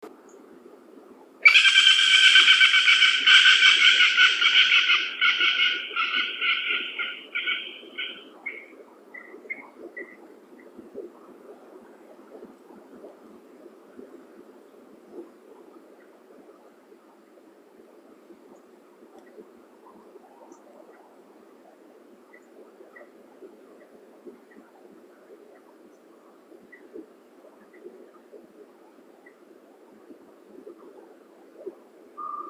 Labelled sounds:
Grey-headed Woodpecker (Picus canus)
- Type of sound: alarm call, call
- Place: Augsburg, Siebentischwald, east of past Behringer Hof, Germany
- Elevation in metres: 500
- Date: 2017-08-15 18:30